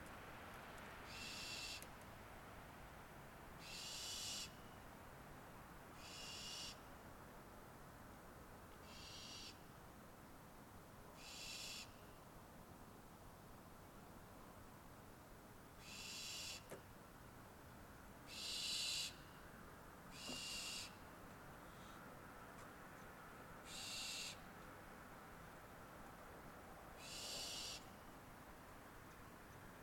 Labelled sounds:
Western Barn Owl (Tyto alba)